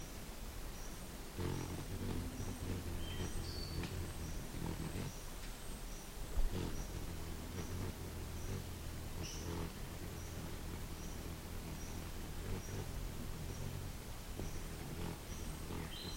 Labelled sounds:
Crowned Woodnymph (Thalurania colombica)
- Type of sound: call
- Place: La Playa de Belen, ANUC Los Estoraques, Sector Piritama, Norte de Santander, Colombia
- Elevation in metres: 1650
- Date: 2005-06-26 7:55
- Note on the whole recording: Hembra revoloteando y un reclamo